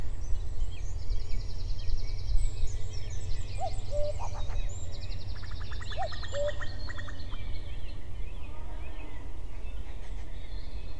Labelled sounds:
Common Cuckoo (Cuculus canorus)
- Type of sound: call, song
- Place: Bishops Wood, near Chipnall, Shropshire/Staffordshire, England, United Kingdom
- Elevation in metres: 140
- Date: 2021-05-13 20:30